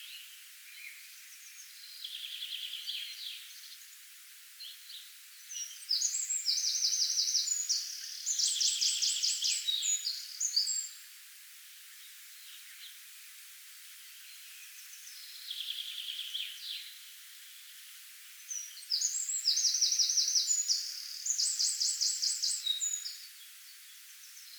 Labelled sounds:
Eurasian Wren (Troglodytes troglodytes)
- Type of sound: song